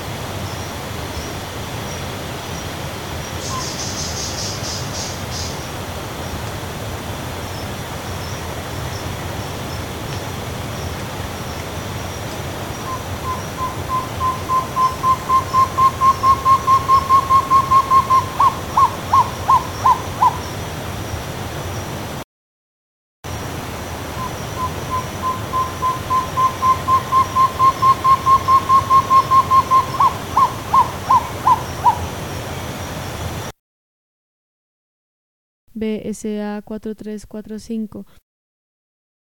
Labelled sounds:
Short-tailed Antthrush (Chamaeza campanisona)